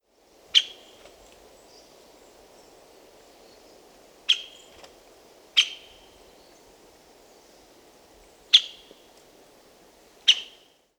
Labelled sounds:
Syrian Woodpecker (Dendrocopos syriacus)
- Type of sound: call
- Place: Çamlıyayla, Mersin, Turkey
- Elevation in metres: 1100
- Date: 2020-12-24 13:10
- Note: High-pass filtered (750Hz, 6dB). r-05 + pro-mini